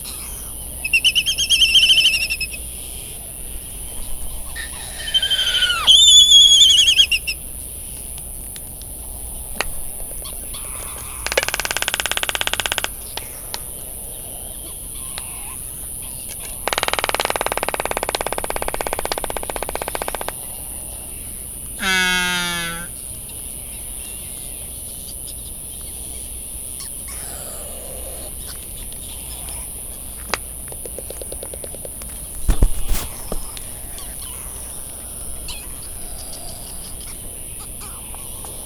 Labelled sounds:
Bonin Petrel (Pterodroma hypoleuca)